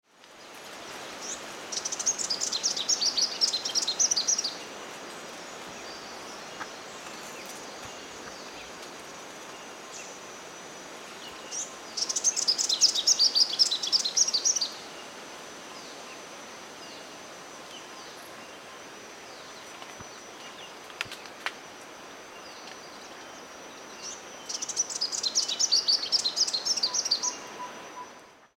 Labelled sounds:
Olive-bellied Sunbird (Cinnyris chloropygius)
- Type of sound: song
- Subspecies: orphogaster
- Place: Rondo Retreat (Lower garden), Kakamega Forest, Kenya
- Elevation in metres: 1600
- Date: 2016-11-15 14:50